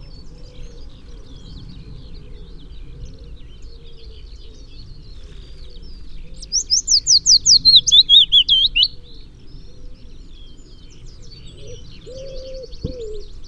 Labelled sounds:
Willow Warbler (Phylloscopus trochilus)
- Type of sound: song